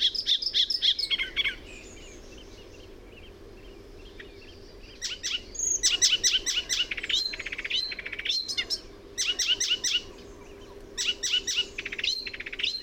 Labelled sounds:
Icterine Warbler (Hippolais icterina)
- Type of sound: song